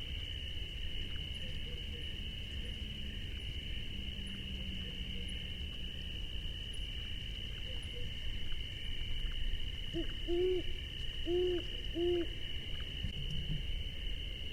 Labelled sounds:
Great Horned Owl (Bubo virginianus)
- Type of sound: song